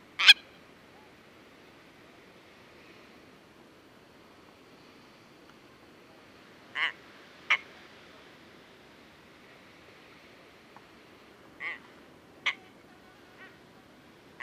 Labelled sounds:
Red-tailed Tropicbird (Phaethon rubricauda)
- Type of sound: call